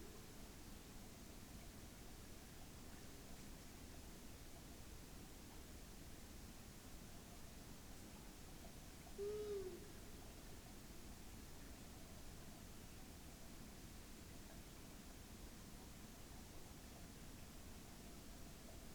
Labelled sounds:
Long-eared Owl (Asio otus)